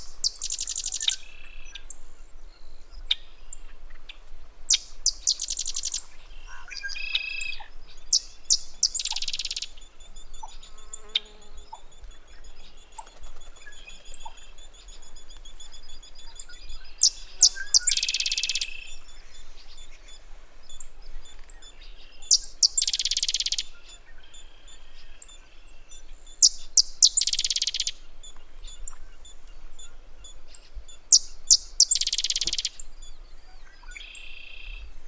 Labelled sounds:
Sedge Wren (Cistothorus stellaris)